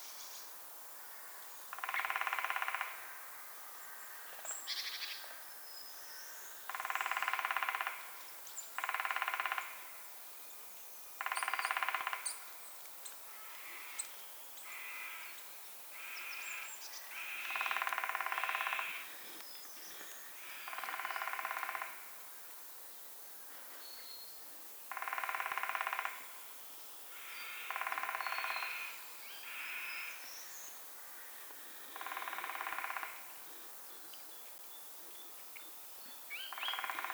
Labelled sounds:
Lesser Spotted Woodpecker (Dryobates minor)
- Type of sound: drumming